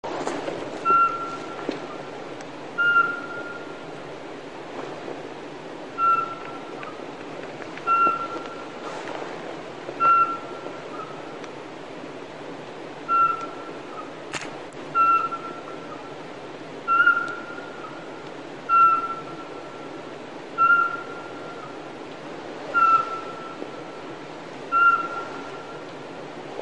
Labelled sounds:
Eurasian Pygmy Owl (Glaucidium passerinum)
- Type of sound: song
- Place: Sobibór, włodawski, lubelskie, Poland
- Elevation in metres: 170
- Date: 2016-03-30 19:00